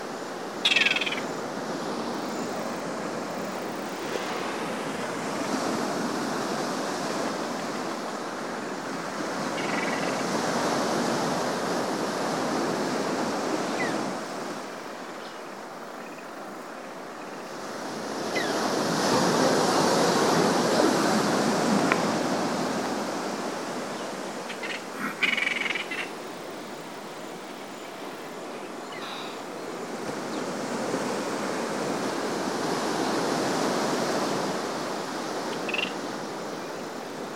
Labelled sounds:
Black Noddy (Anous minutus)
- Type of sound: call, flight call
- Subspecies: atlanticus
- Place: Fernando de Noronha, Pernambuco, Brazil
- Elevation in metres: 20
- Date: 2018-08-06 08:30